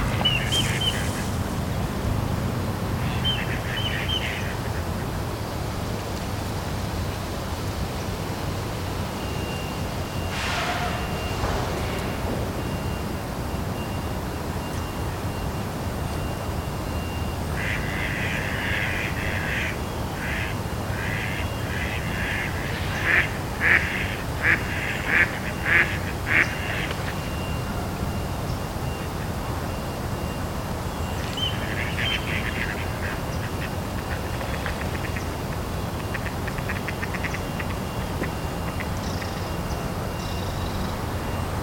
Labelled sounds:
Mallard (Anas platyrhynchos)
- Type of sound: call